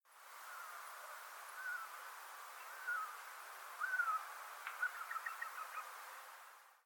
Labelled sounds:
Great Spotted Cuckoo (Clamator glandarius)
- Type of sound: flight call
- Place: Montpellier, Hérault, Occitanie, France
- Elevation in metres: 30
- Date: 2019-05-15 01:05